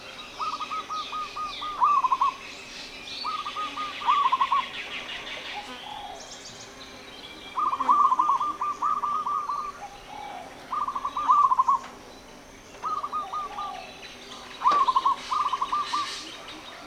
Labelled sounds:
Zebra Dove (Geopelia striata)
- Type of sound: song
- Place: Petchaburi, Kaeng Krachan, Kum Nang Phaya Resort and environment, Thailand
- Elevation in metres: 220
- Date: 2023-02-07 11:25